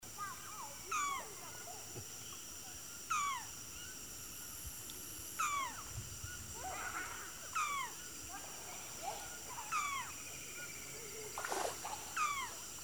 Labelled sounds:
Little Cuckoo (Coccycua minuta)
- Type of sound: song?
- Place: Sacha Lodge, Sucumbios, Ecuador
- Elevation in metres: 250
- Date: 2006-08-08 18:00